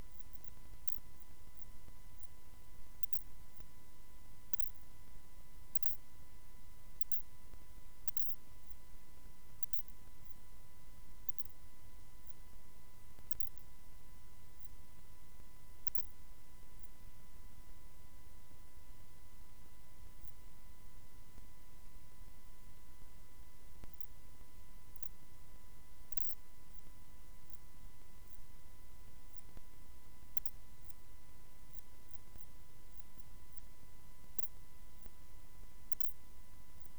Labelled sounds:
Cyprian Plump Bush-cricket (Isophya mavromoustakisi)
- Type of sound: calling song
- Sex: male
- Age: adult
- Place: Mt. Troodos near Xandria, 2013-06-11 loc.1, Cyprus
- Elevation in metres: 1350
- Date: 2013-06-18
- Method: studio recording
- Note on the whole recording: Isophya male A, with Tessellana spec., 23°C